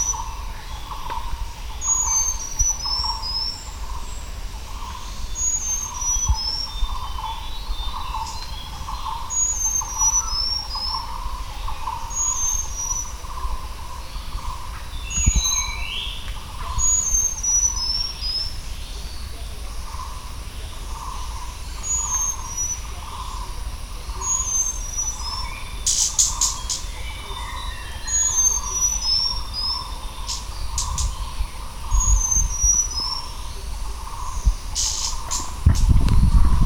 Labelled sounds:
Rufous-browed Flycatcher (Anthipes solitaris)
- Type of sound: song